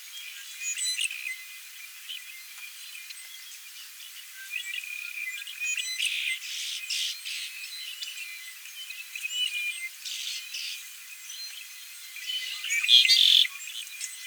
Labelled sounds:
Red-winged Blackbird (Agelaius phoeniceus)